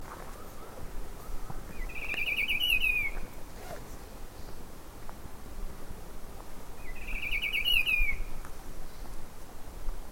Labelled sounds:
Hoary-throated Barwing (Actinodura nipalensis)
- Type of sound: call
- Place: Sengor, Bhutan
- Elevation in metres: 2100
- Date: 2016-03-10 07:30